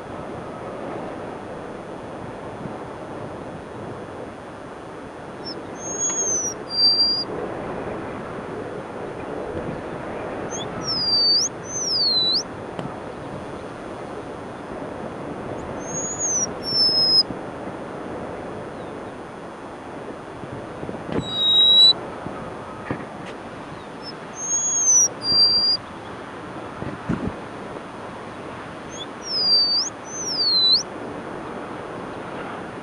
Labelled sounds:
Short-clawed Lark (Certhilauda chuana)
- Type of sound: call